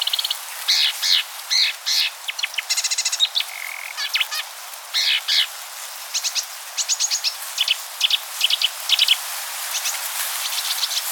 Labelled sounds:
Marsh Warbler (Acrocephalus palustris)
- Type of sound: song
- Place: Strängnäs Municipality, Södermanland County, Sweden
- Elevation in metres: 10
- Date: 2023-05-30 17:50